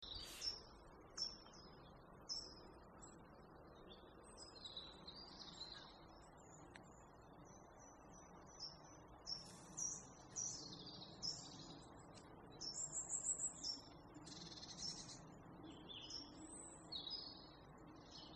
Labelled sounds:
Short-toed Treecreeper (Certhia brachydactyla)
- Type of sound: call
- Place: Margem do Rio Minho, Vila Nova de Cerveira, Viana do Castelo, Portugal
- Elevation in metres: 0
- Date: 2019-02-02 11:52